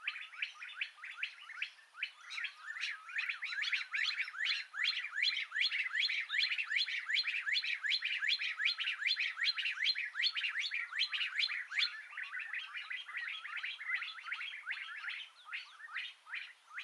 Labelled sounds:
Stone Partridge (Ptilopachus petrosus)
- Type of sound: song